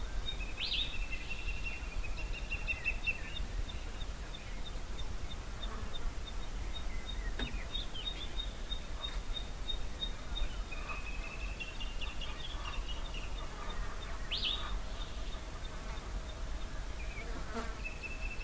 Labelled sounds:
Booted Eagle (Hieraaetus pennatus)
- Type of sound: call
- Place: Graaff-Reinet, Western District, Eastern Cape, South Africa
- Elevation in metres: 850
- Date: 2017-01-22 08:00